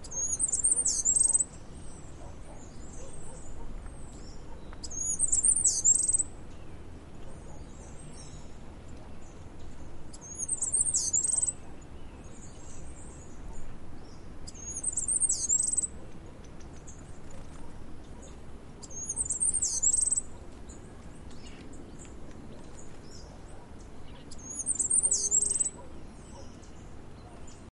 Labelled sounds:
Mountain Wren (Troglodytes solstitialis)
- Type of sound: song